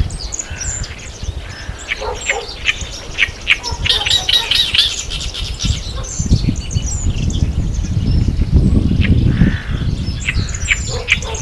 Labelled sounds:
Oriental Reed Warbler (Acrocephalus orientalis)
- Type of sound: song